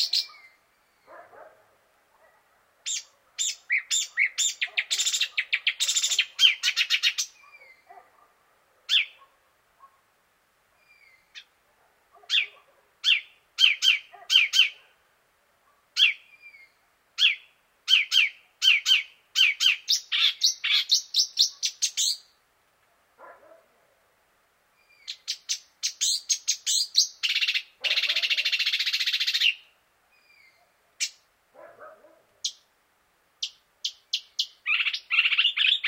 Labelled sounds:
Marsh Warbler (Acrocephalus palustris)
- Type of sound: song